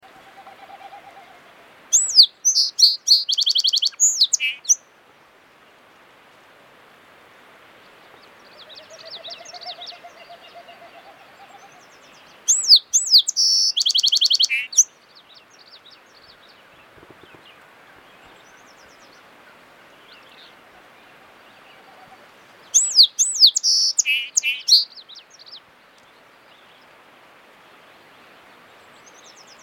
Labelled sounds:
Song Sparrow (Melospiza melodia)
- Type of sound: song
- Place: Revelstoke, Columbia-Shuswap, British Columbia, Canada
- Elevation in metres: 440
- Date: 2016-06-11 08:20